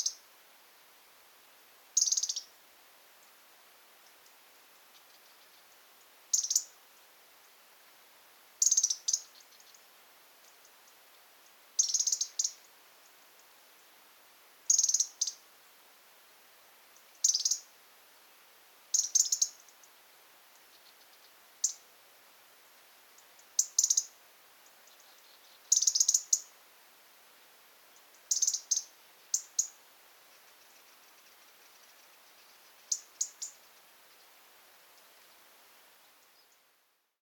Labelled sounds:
European Robin (Erithacus rubecula)
- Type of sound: call